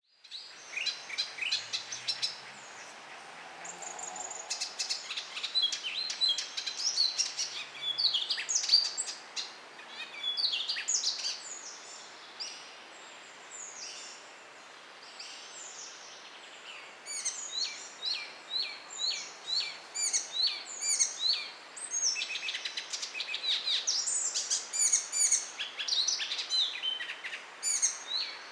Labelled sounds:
Icterine Warbler (Hippolais icterina)
- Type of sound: song
- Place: Chammaz Kola, Nur, Mazandaran Province, Iran
- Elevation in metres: 0
- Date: 2022-04-21 08:45